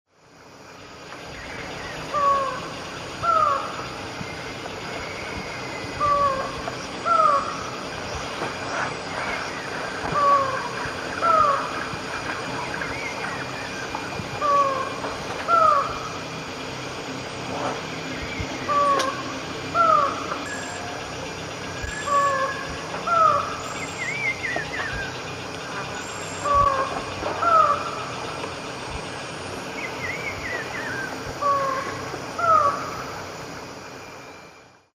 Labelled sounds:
Lined Forest Falcon (Micrastur gilvicollis)
- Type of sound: 2-noted song
- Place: Orellana: 'Tiputini Biodiversity Station', Ecuador
- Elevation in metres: 235
- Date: 2003-04-16 08:15